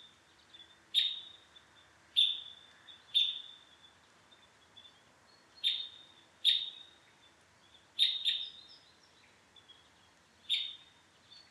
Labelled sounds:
Parrot Crossbill (Loxia pytyopsittacus)
- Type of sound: flight call